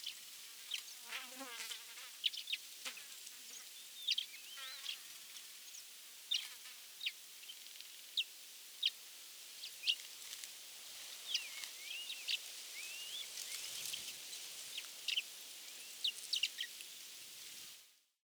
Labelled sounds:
Desert Sparrow (Passer simplex)
- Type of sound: call